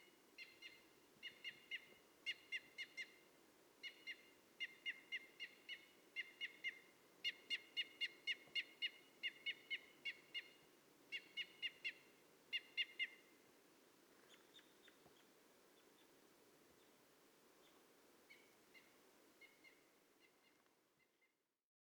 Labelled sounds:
Red Crossbill (Loxia curvirostra)